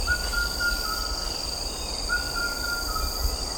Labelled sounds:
Indian Cuckoo (Cuculus micropterus)
- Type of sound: song
- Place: Mersing District (near Kahang), Johor, Malaysia
- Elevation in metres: 60
- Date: 2022-05-25 09:08